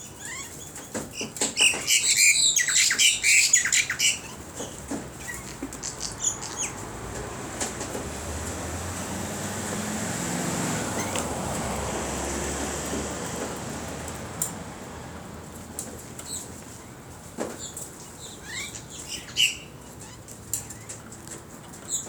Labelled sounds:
Australian White Ibis (Threskiornis molucca)
- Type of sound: call